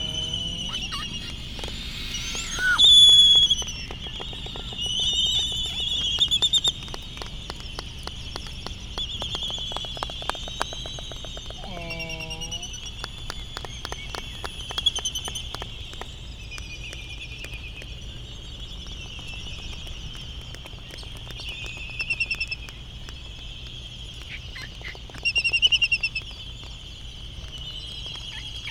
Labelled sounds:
Laysan Albatross (Phoebastria immutabilis)